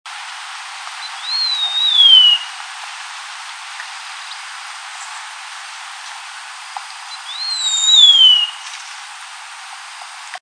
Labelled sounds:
Sunda Bush Warbler (Horornis vulcanius)
- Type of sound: song
- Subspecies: sepiarius
- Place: Beutong, Kabupaten Nagan Raya, Aceh, Indonesia
- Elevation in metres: 1950
- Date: 2018-07-12 15:30